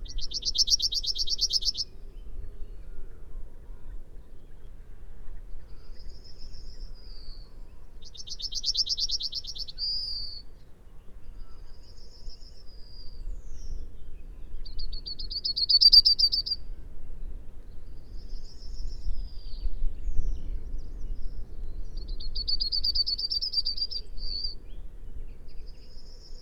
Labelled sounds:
Yellowhammer (Emberiza citrinella)
- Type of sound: song